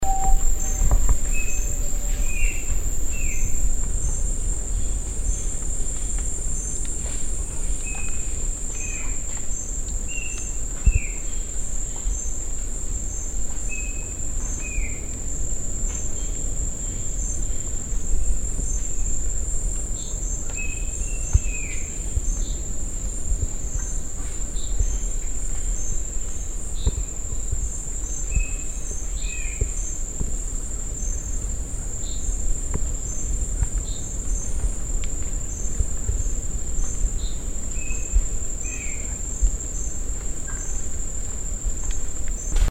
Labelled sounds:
Chestnut-backed Antbird (Poliocrania exsul)
- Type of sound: song
- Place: Bahía Solano, Choco, Colombia
- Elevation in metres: 20
- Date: 2012-11-22 08:30